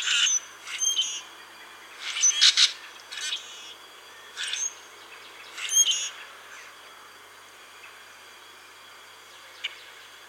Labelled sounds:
Common Grackle (Quiscalus quiscula)